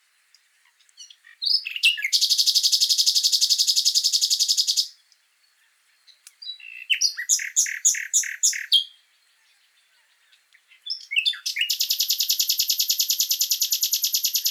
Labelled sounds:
Common Nightingale (Luscinia megarhynchos)
- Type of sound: song